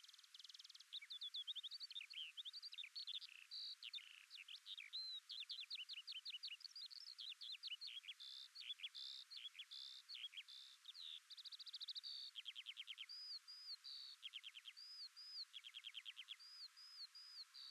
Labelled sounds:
Eurasian Skylark (Alauda arvensis)
- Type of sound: song